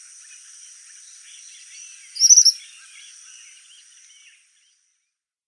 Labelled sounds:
Tropical Kingbird (Tyrannus melancholicus)
- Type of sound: call
- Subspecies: melancholicus
- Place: Reserva Ecológica de Guapi Açu (REGUA), RJ, Brazil
- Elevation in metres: 30
- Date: 2015-10-22 17:30